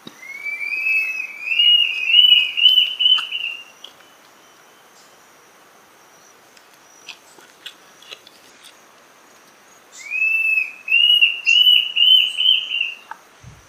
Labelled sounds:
Tufted Antshrike (Mackenziaena severa)
- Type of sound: song
- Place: Antonina, Parana Pousada Vila Flor Sede Orninthos, Brazil
- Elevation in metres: 120
- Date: 2019-04-15 17:38